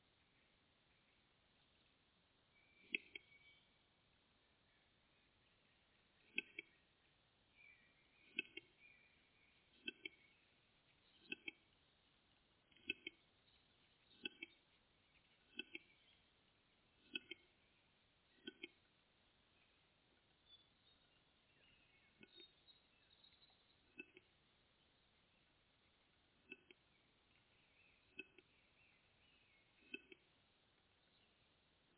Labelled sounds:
Western Capercaillie (Tetrao urogallus)
- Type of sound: song